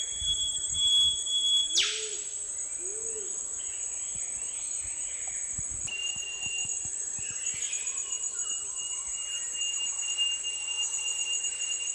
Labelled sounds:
Blue Jewel-babbler (Ptilorrhoa caerulescens)
- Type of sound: song